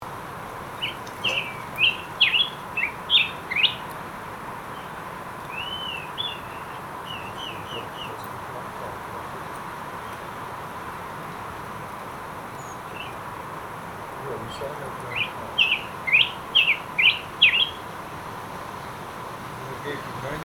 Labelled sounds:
Hepatic Tanager (Piranga hepatica)
- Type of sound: song
- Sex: male
- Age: adult
- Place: Cave Creek Canyon, Cochise County, Arizona, United States
- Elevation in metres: 1600
- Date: 2021-05-22 09:30
- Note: About 20m away in pine/oak/sycamore riparian woodland